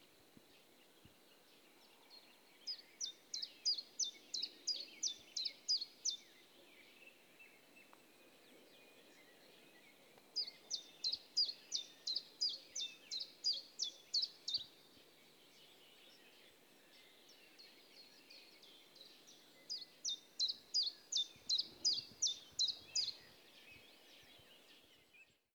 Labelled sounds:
Common Chiffchaff (Phylloscopus collybita)
- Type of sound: song